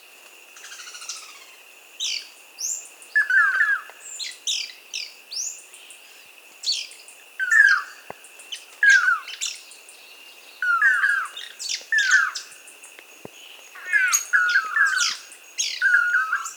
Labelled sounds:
Lance-tailed Manakin (Chiroxiphia lanceolata)
- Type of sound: call, song
- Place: Mana Dulce, Cundinamarca, Colombia
- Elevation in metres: 380
- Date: 2020-05-31 16:00